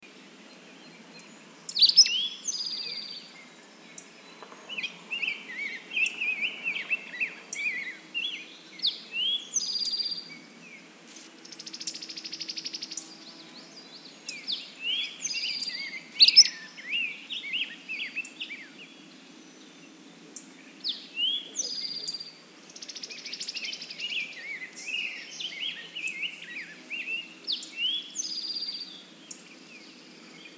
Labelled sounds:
Acadian Flycatcher (Empidonax virescens)
- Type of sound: song
- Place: Campton Forest Preserve, Kane County, Illinois, United States
- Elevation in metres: 260
- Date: 2017-06-13 06:56
- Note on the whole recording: Twittering at 1:52 and 2:19